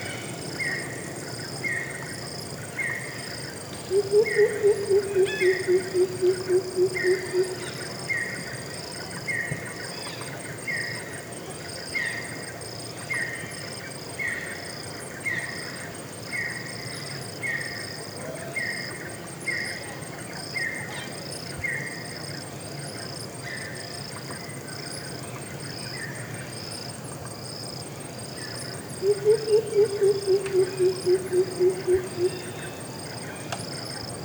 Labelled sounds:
Greater Coucal (Centropus sinensis)
- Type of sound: song